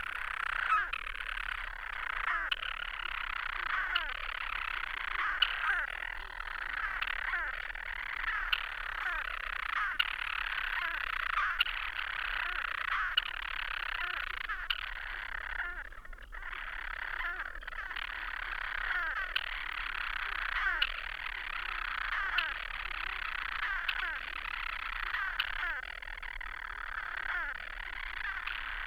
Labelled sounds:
European Storm Petrel (Hydrobates pelagicus)
- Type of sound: song